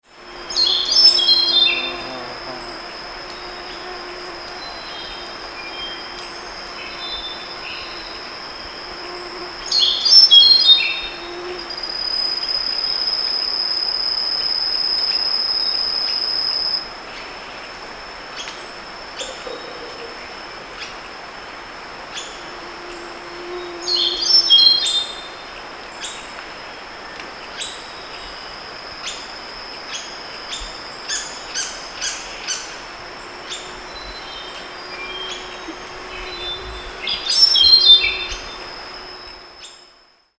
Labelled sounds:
Black-headed Nightingale-Thrush (Catharus mexicanus)
- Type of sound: song
- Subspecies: yaegeri
- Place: Cusuco National Park, Honduras
- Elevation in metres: 1350
- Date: 2012-07-15 16:00
- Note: Hoverfly interference!